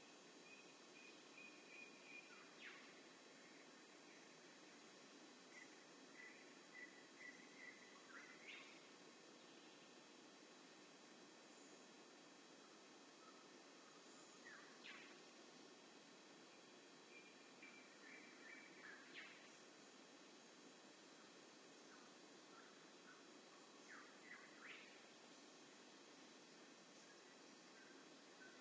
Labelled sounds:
Black-chinned Whistler (Pachycephala mentalis)
- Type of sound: song